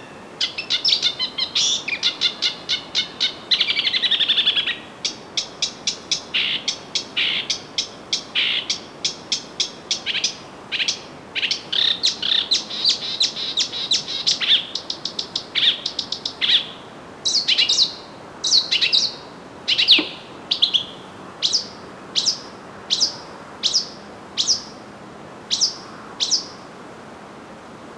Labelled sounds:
Marsh Warbler (Acrocephalus palustris)
- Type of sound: song